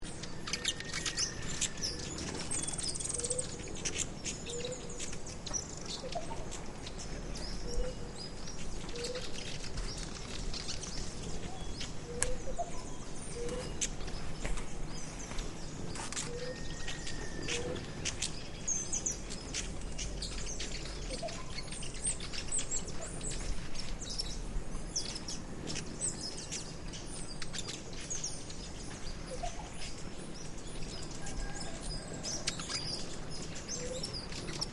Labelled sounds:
Little Tinamou (Crypturellus soui)
- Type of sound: song
- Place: Quebrada Mishquiyacu, Moyobamba, San Martin, Peru
- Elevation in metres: 1100
- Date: 2011-05-20 09:12
- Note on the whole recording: Distant bird, recorded from the hummingbird feeder garden at the new lodge